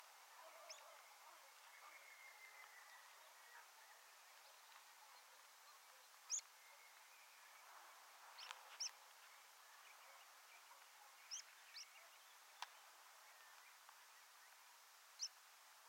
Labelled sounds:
Water Pipit (Anthus spinoletta)
- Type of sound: flight call
- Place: Albussac, Corrèze, Nouvelle-Aquitaine, France
- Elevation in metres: 500
- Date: 2021-03-08 18:23